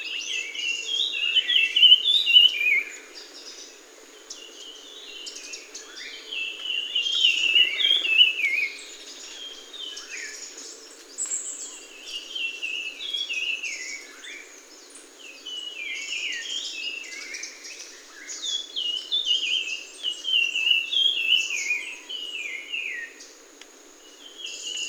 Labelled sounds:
Brown-cheeked Fulvetta (Alcippe poioicephala)
- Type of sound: call